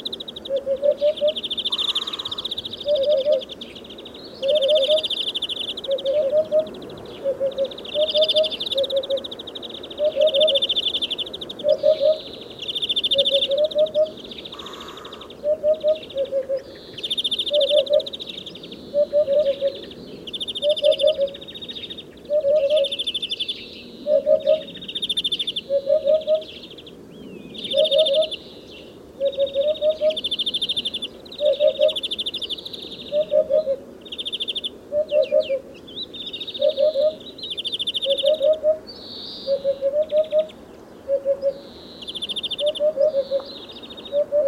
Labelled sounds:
Eurasian Hoopoe (Upupa epops)